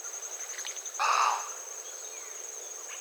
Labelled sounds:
Snowy Egret (Egretta thula)
- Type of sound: call
- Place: Ayampe river valley, Ecuador
- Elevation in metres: 80
- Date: 2023-01-27 17:00